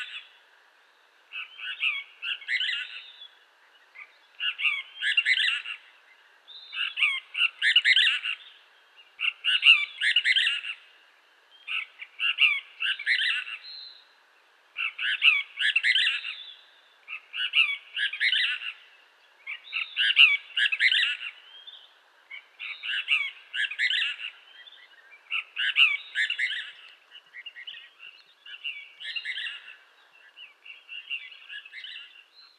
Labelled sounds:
Cassin's Kingbird (Tyrannus vociferans)
- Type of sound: dawn song